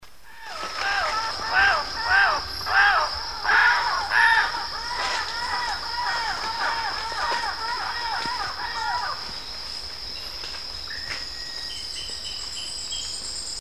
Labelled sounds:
Red-throated Caracara (Ibycter americanus)
- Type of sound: song
- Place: Colombia Reserva La Forzosa (Vereda Roble arriba), Anori, Antioquia, Colombia
- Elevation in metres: 1800
- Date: 2000-06-03 15:00